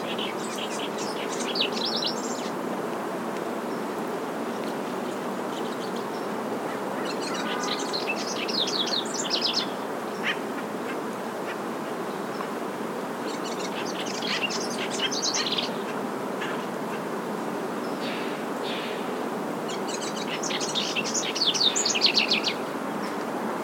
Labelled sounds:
House Wren (Troglodytes aedon)
- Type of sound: song